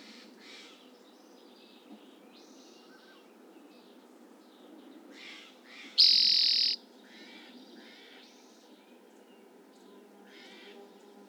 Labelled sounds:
Spotted Towhee (Pipilo maculatus)